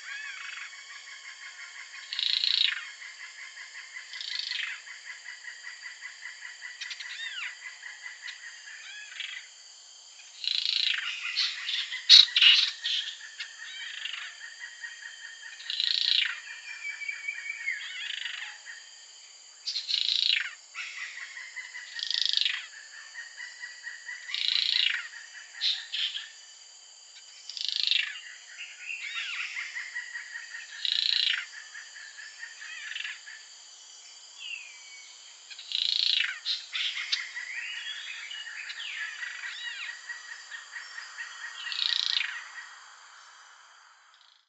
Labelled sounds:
Pin-striped Tit-Babbler (Mixornis gularis)
- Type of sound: call